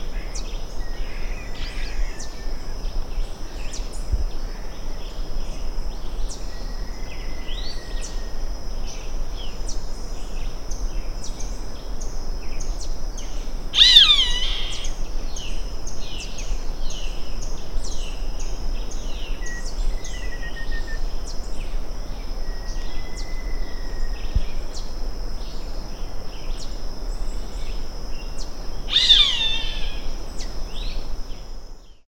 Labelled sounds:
Roadside Hawk (Rupornis magnirostris)
- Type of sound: call